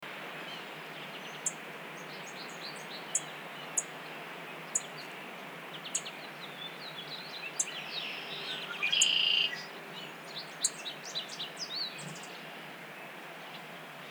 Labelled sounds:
Orange-crowned Warbler (Leiothlypis celata)
- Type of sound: call, song
- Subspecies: celata
- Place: Montrose Point Bird Sanctuary, Chicago, Cook County, Illinois, United States
- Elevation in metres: 180
- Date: 2017-04-22 08:50